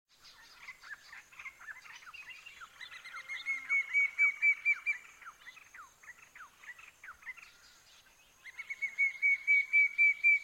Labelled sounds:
Pallid Cuckoo (Cacomantis pallidus)
- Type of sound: call
- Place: Quarry near Taylors Lagoon (Great Northern Hwy), Western Australia, Australia
- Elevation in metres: 20
- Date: 2018-07-30 17:08
- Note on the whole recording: Step call (presumed male?). Hoarse whistle (female?) also heard, but not recorded. Calling from woodland near water then caught a large caterpillar. Recording amplified a touch, with some noise removal of lower frequencies <1000 Hz